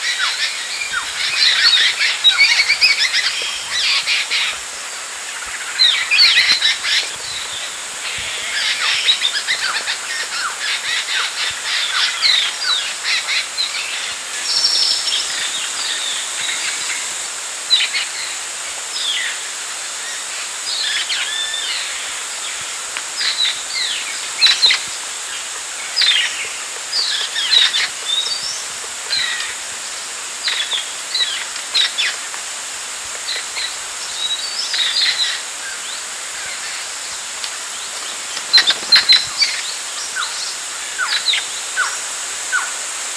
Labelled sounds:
Ashy-headed Laughingthrush (Argya cinereifrons)
- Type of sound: call